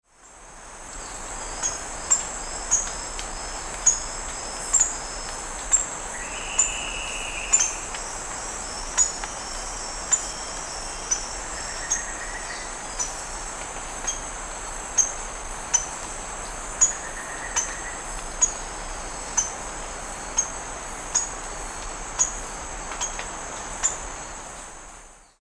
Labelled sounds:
Crimson-bellied Woodpecker (Campephilus haematogaster)
- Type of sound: call
- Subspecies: splendens
- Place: Esmeraldas: Corriente Grande, Río Guaduero, Ecuador
- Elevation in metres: 200
- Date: 2001-04-29